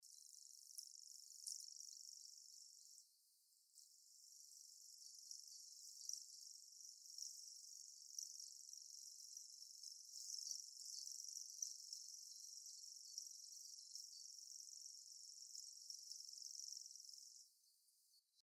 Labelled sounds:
Common Grasshopper Warbler (Locustella naevia)
- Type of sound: song
- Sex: male
- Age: adult
- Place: Charchilla, Jura, Bourgogne-Franche-Comté, France
- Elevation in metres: 600
- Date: 2020-04-26 16:00
- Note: Retouché à l'aide d'Adobe Audition. Enregistrement smartphone. Oiseau posé dans les buissons